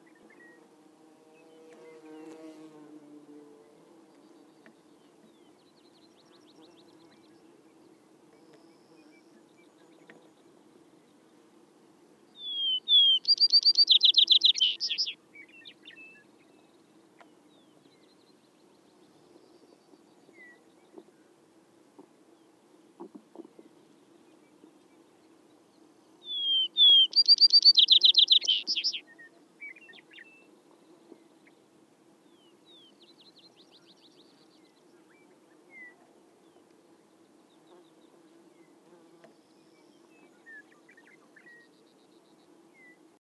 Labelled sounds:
Vesper Sparrow (Pooecetes gramineus)
- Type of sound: song